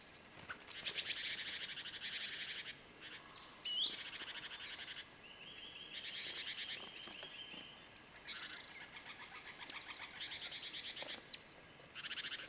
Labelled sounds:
Great Tit (Parus major)
- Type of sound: call
- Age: adult
- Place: Gmina Rydzyna (near Rydzyna), Powiat leszczyński, Wielkopolskie, Poland
- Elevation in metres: 90
- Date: 2023-02-12 08:45
- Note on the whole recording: Old large castle park. 5 birds in strange encounter moving and calling very intensively in undergrowth. No edit